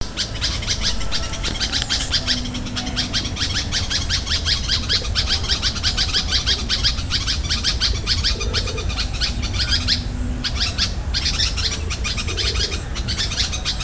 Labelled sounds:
Red-vented Bulbul (Pycnonotus cafer)
- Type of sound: call
- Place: IIT Madras, Chennai, Tamil Nadu, India
- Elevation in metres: 10
- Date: 2015-09-17 03:30